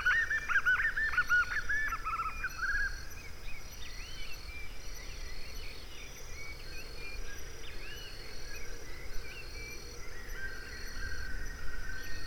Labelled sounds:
White-eared Puffbird (Nystalus chacuru)
- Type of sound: song